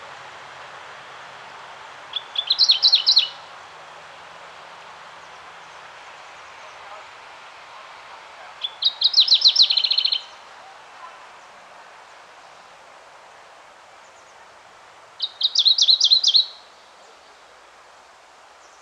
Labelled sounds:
Grey-crowned Warbler (Phylloscopus tephrocephalus)
- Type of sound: song